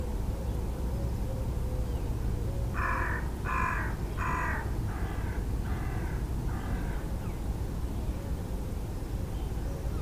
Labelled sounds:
Carrion Crow (Corvus corone)
- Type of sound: call
- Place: Roosendaal, Roosendaal, Noord-Brabant, Netherlands
- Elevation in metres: 10
- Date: 2020-09-02 07:46